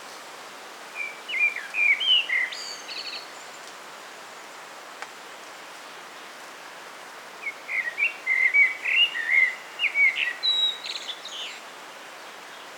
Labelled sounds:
Common Blackbird (Turdus merula)
- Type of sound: song